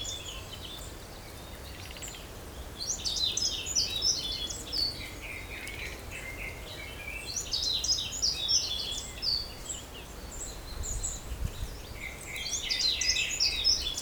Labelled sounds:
Yellow-throated Bunting (Emberiza elegans)
- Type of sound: song